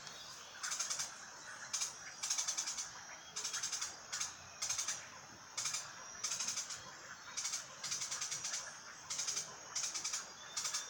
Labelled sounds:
Rufous-and-white Wren (Thryophilus rufalbus)
- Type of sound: call